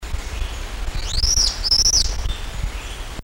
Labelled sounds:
Brown-capped Vireo (Vireo leucophrys)
- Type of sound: call
- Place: Finca La Siberia, Roncesvalles, Tolima, Colombia
- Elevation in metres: 2800
- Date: 2000-01-11 12:01